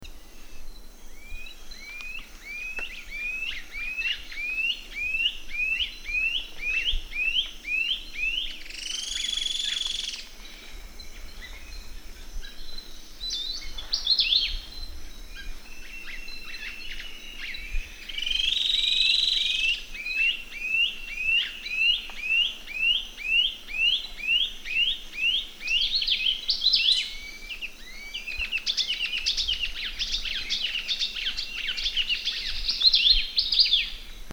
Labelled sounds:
Grey Antwren (Myrmotherula menetriesii)
- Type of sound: call, song
- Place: Porto Velho, Rondônia, Brazil
- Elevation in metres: 110
- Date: 2015-08-17 10:00